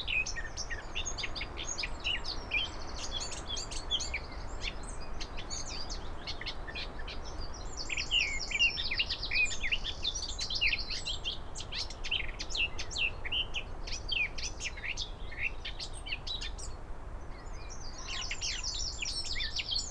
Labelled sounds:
Eurasian Blackcap (Sylvia atricapilla)
- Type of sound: song